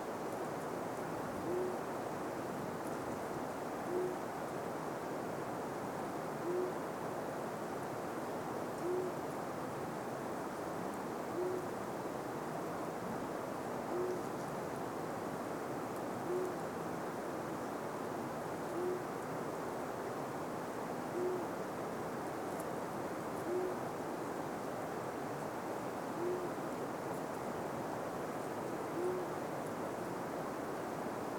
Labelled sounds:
Long-eared Owl (Asio otus)
- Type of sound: song